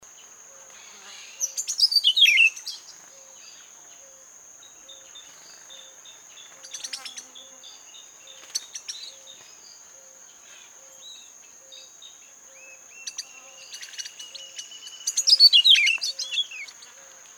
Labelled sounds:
Buff-throated Saltator (Saltator maximus)
- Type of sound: call, song
- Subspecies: maximus
- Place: Reserva Natural da Vale - Linhares, Espirito Santo, Brazil
- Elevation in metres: 40
- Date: 2004-03-14 09:05